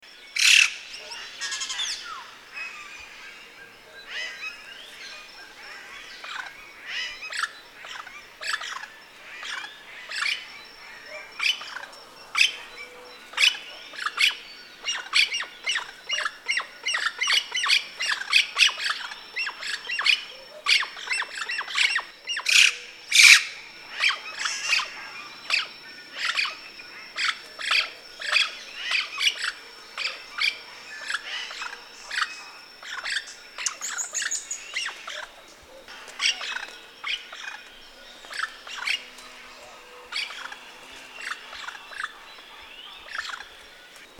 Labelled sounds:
Black-throated Magpie-Jay (Calocitta colliei)
- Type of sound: call
- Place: La Bajada, San Blas, Nayarit, Mexico
- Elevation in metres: 280
- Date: 2015-04-08 07:38